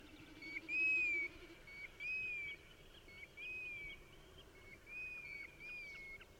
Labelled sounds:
European Golden Plover (Pluvialis apricaria)
- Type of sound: flight call
- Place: Southern Region, Iceland
- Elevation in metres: 100
- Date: 2017-06-29 05:30